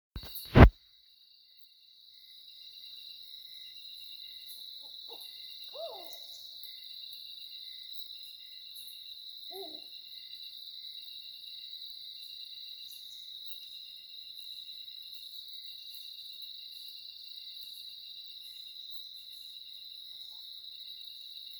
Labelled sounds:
Black-banded Owl (Strix huhula)
- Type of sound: duet
- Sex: female, male
- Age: adult
- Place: Ruta 101, Parque Nacional Iguazú, Misiones, Argentina
- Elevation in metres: 220